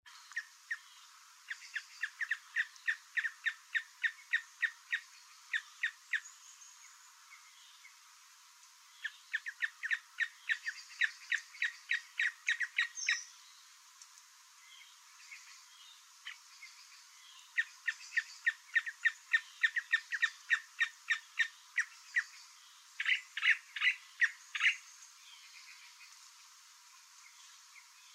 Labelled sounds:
Southern White-fringed Antwren (Formicivora grisea)
- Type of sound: alarm call, call, song
- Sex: female, male
- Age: adult
- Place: Cadoz, Coqueiro Seco, Alagoas, Brazil
- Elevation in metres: 40
- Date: 2020-09-14 08:30